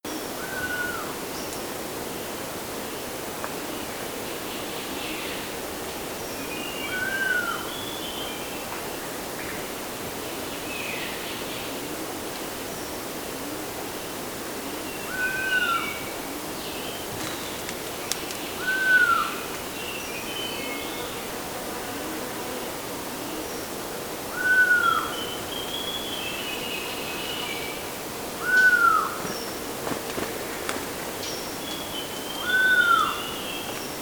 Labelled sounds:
Bar-tailed Trogon (Apaloderma vittatum)
- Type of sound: call
- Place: Dibililo camp, Mafwemiro forest, Mpwapwa, Dodoma Region, Tanzania
- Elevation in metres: 1972
- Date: 2019-06-09 06:32
- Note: Volume increase. Also, have cut away species